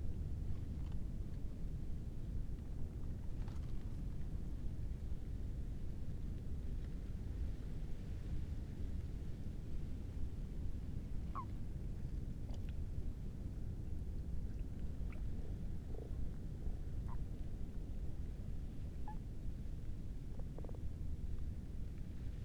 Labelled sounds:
Common Frog (Rana temporaria)
- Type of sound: advertisement call